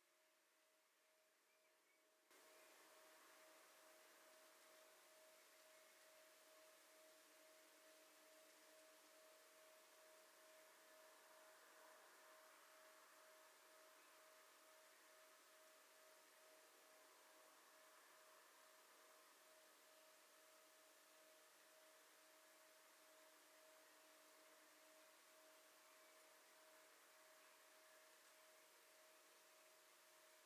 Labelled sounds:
Water Rail (Rallus aquaticus)
- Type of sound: nocturnal flight call